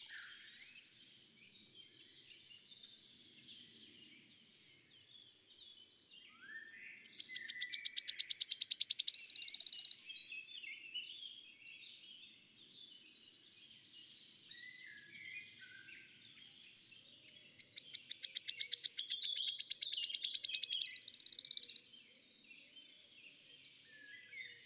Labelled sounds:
Wood Warbler (Phylloscopus sibilatrix)
- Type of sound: song